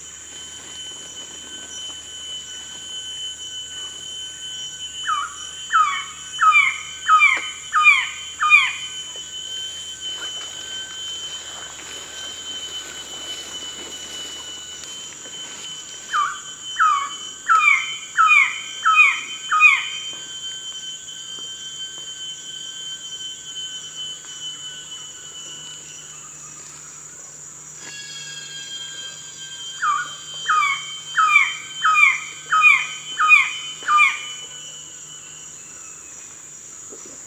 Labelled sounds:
Red-naped Trogon (Harpactes kasumba)
- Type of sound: song